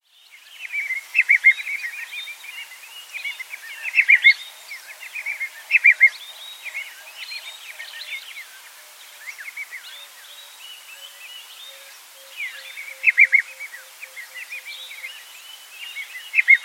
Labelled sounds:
Red-faced Mousebird (Urocolius indicus)
- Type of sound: call, flight call
- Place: Southwell district, upper Kariega River, Eastern Cape, South Africa
- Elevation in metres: 240
- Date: 2021-08-07 08:18
- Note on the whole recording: Bird calling from the top of a tree in fairly open valley bush, with a flock calling not too far off. The flock then flew and the dominant bird flew off with them